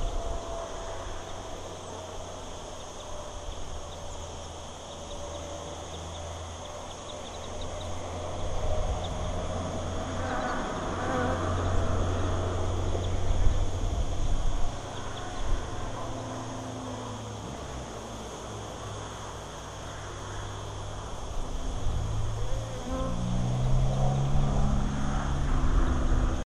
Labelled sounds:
Red Crossbill (Loxia curvirostra)